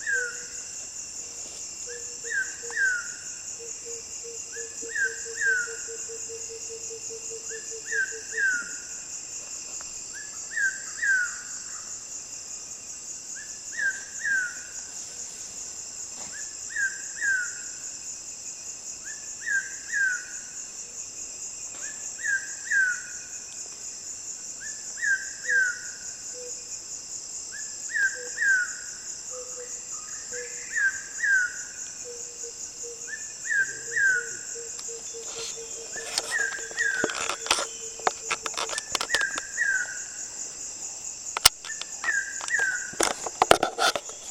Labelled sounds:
Olive Long-tailed Cuckoo (Cercococcyx olivinus)
- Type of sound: song